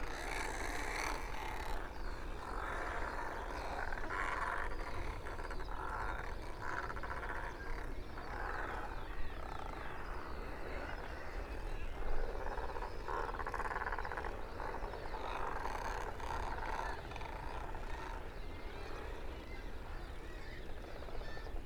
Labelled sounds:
Razorbill (Alca torda)
- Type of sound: call